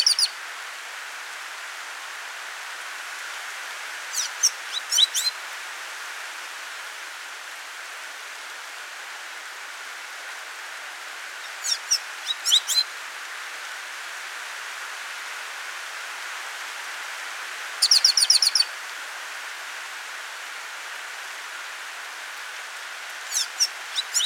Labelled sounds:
Carib Grackle (Quiscalus lugubris)
- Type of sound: song